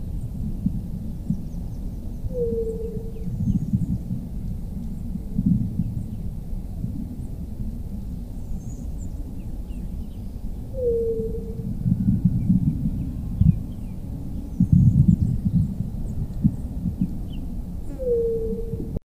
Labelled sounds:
Grenada Dove (Leptotila wellsi)
- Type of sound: Song